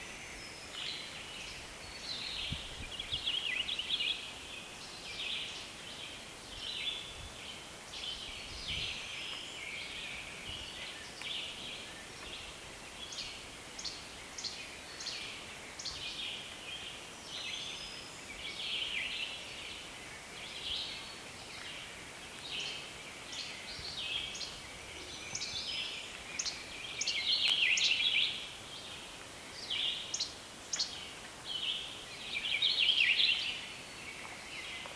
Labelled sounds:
Purple Finch (Haemorhous purpureus)
- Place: Road 2182, Nicolet National Forest (north of Argonne), Wisconsin, United States
- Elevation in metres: 500
- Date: 2022-05-17 09:15
- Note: Bird singing from deciduous trees in Northern Hardwood Forest